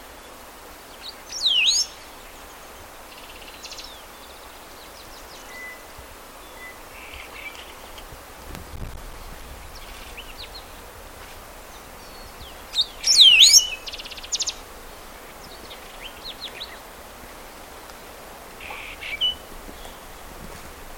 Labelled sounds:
Black-cowled Saltator (Saltator nigriceps)
- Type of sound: song
- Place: San Pablo Province, Cajamarca, Peru
- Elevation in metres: 2000
- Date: 2014-05-15 13:00